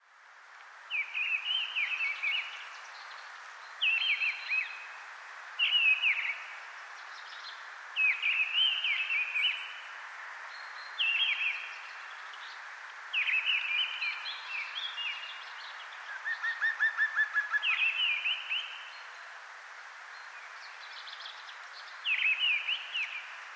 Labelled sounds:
Mistle Thrush (Turdus viscivorus)
- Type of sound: song
- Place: Kiesgrube Tettnanger Wald Bodenseekreis FN, Baden-Württemberg, Germany
- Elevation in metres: 420
- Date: 2015-02-21 09:30